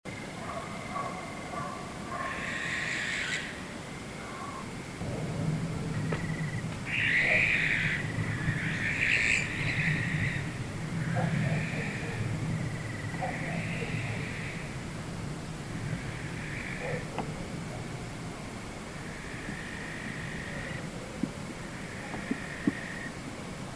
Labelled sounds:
Western Barn Owl (Tyto alba)
- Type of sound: flight call
- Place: Chã, Montalegre, Vila Real, Portugal
- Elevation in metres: 850
- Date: 2015-08-30 05:30